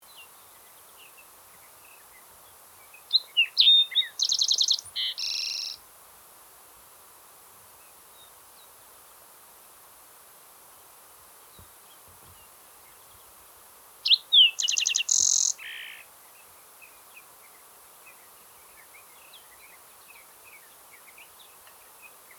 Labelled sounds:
Green-tailed Towhee (Pipilo chlorurus)
- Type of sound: song
- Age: adult
- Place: Sierra Nevada (near Bridgeport), Mono County, California, United States
- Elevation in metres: 2500
- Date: 2021-06-29 05:30
- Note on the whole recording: About 25m away in sagebrush shrubland